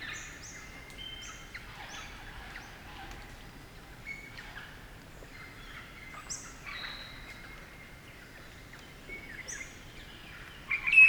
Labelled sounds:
Crimson Rosella (Platycercus elegans)